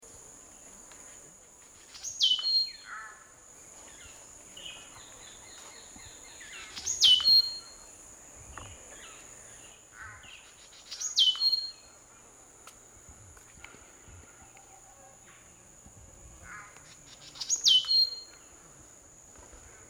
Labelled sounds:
Black Thicket Fantail (Rhipidura maculipectus)
- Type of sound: song
- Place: Varirata National Park, Central Province, Papua New Guinea
- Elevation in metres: 750
- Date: 1996-08-18
- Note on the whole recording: Reference: NG6-7: 38:10-39:54